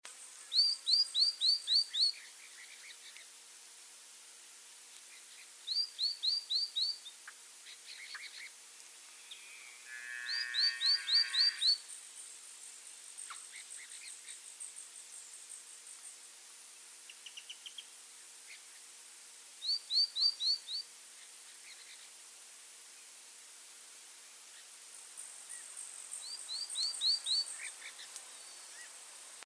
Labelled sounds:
Masked Gnatcatcher (Polioptila dumicola)
- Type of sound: song
- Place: Agua Blanca, Santa Cruz, Bolivia
- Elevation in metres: 500
- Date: 2001-09-25 06:30
- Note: Natural song from a bird in low-shrub chaco. Overcast and remarkably cool weather